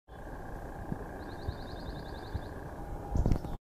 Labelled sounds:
Dark-eyed Junco (Junco hyemalis)
- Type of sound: song
- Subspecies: slate-colored
- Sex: male
- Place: Halifax, Halifax Regional Municipality, Nova Scotia, Canada
- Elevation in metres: 40
- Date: 2017-03-18 11:15